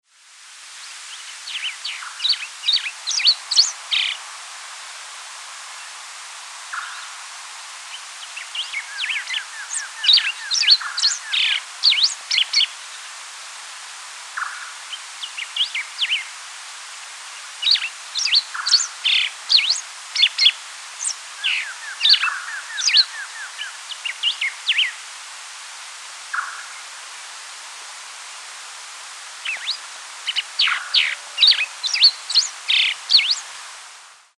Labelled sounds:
Black-and-chestnut Warbling Finch (Poospiza whitii)
- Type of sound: song
- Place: Capilla del Monte, Cordoba, Argentina
- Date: 2004-11-30
- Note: Sometimes considered full species: Black-and-chestnut Warbling-Finch From Birds Sounds of Southern South America by Lopez-Lanus (2008)